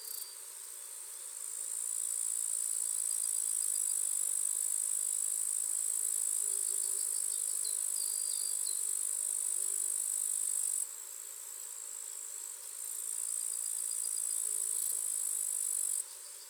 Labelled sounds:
Common Chiffchaff (Phylloscopus collybita)